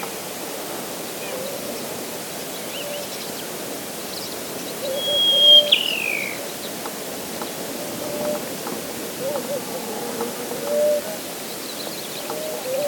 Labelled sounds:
African Rock Pipit (Anthus crenatus)
- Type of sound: song